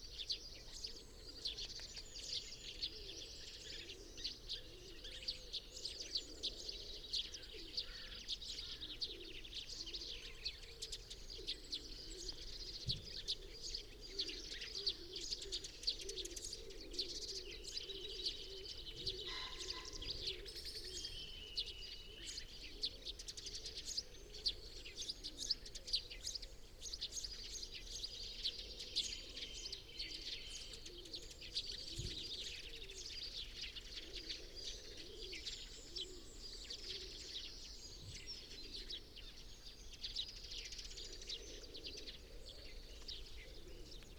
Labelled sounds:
Eurasian Tree Sparrow (Passer montanus)
- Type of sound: call